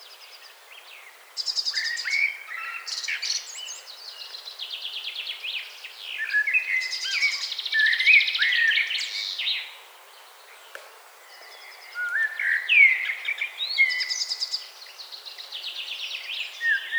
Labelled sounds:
Common Blackbird (Turdus merula)
- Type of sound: song